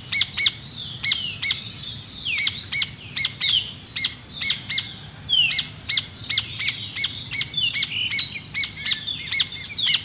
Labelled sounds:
Rufous Hornero (Furnarius rufus)
- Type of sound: alarm call